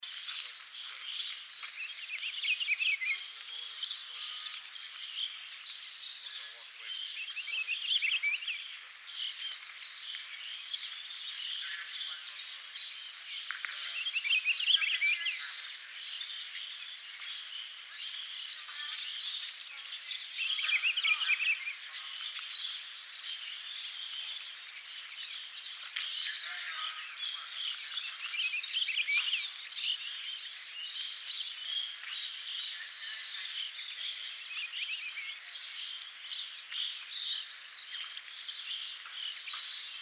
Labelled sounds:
Pine Grosbeak (Pinicola enucleator)
- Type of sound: song
- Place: Silverthorne, Colorado, United States
- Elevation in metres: 2800
- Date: 2012-04-18 12:00
- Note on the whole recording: Natural song from a male perched about 7m up in Lodgepole Pine in suburban neighborhood near feeders